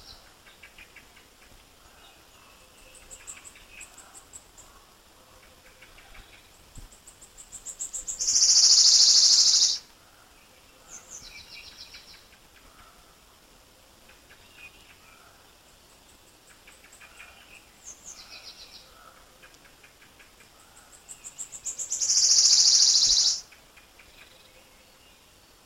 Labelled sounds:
Wood Warbler (Phylloscopus sibilatrix)